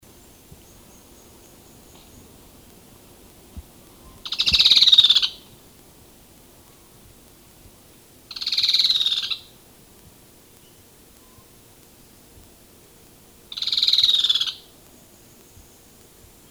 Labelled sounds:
Striped Treehunter (Thripadectes holostictus)
- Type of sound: song
- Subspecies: striatidorsus
- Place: Carchi: Chilma, Ecuador
- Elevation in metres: 2300
- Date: 2002-09-14 07:00